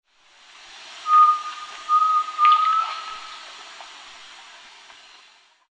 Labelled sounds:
Undulated Tinamou (Crypturellus undulatus)
- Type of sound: song
- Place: Puerto Nariño, Amazonas, Colombia
- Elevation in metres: 90
- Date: 2019-07-20 06:30